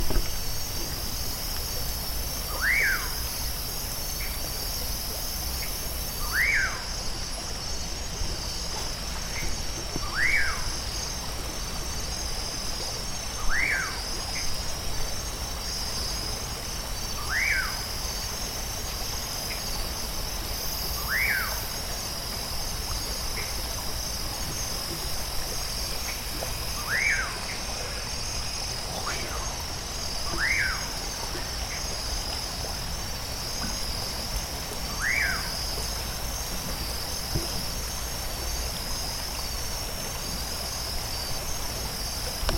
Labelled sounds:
Pauraque (Nyctidromus albicollis)
- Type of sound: song
- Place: Villavicencio, Meta, Colombia
- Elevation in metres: 440
- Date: 2016-10-12 20:30
- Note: Seen and heard into a palm oil plantation. Recording distance was 10 meters